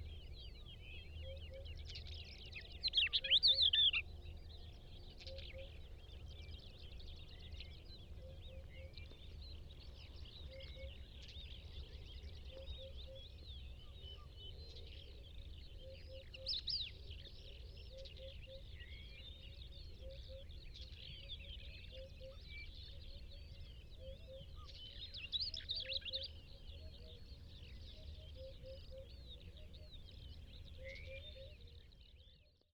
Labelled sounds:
Thekla's Lark (Galerida theklae)
- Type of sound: song